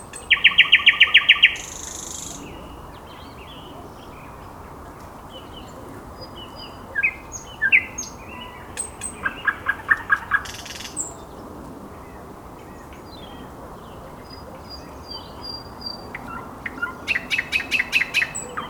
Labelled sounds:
Thrush Nightingale (Luscinia luscinia)
- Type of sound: song